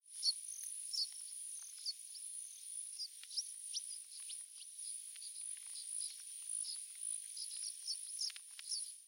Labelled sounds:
Plain-backed Pipit (Anthus leucophrys)
- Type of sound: flight call
- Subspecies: gouldii
- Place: Wulki Farm, Careysburg, Montserrado, Liberia
- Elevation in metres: 30
- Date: 2015-08-23 14:30